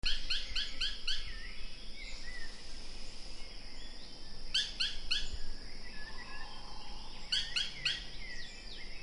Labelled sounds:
Azure-hooded Jay (Cyanolyca cucullata)
- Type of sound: song
- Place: above Valle Nacional km 69, Mexico
- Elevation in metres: 1090
- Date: 2007-05-31 08:00